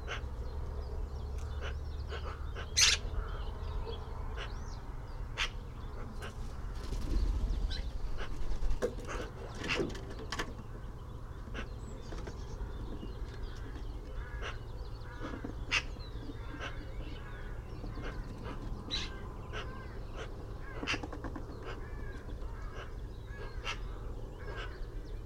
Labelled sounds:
Eurasian Magpie (Pica pica)
- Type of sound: call